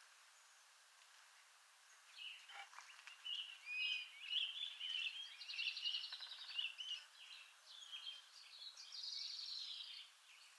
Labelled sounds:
Dusky-capped Flycatcher (Myiarchus tuberculifer)
- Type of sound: call